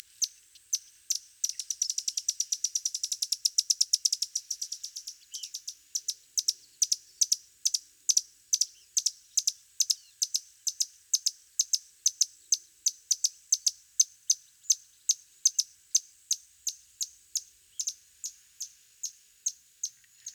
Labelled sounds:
Rivoli's Hummingbird (Eugenes fulgens)
- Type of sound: call
- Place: Laguna de Texcoco, Texcoco Municipality, Estado de México, Mexico
- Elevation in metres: 2200
- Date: 2022-08-17 10:53